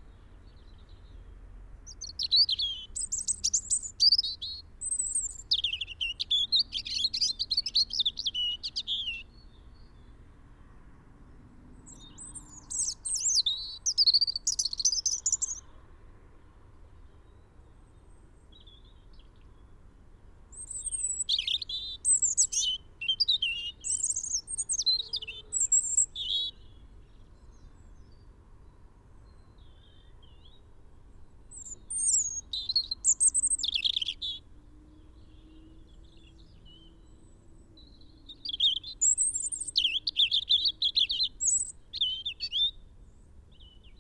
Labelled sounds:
European Robin (Erithacus rubecula)
- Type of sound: song